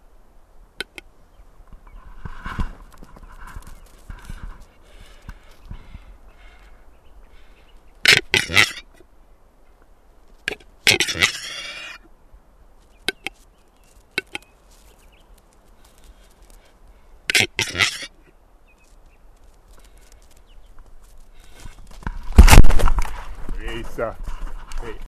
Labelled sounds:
Western Capercaillie (Tetrao urogallus)
- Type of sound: call